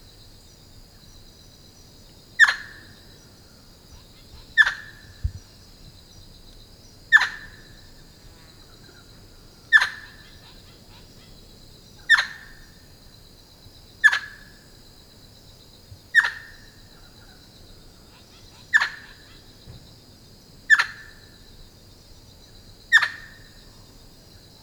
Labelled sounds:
Little Friarbird (Philemon citreogularis)
- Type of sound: call